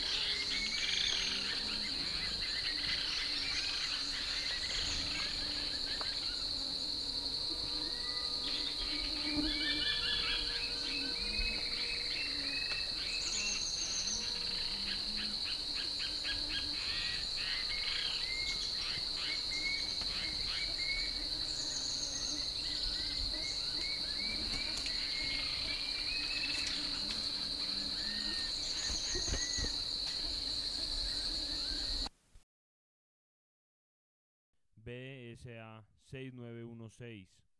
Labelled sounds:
Bronzy Jacamar (Galbula leucogastra)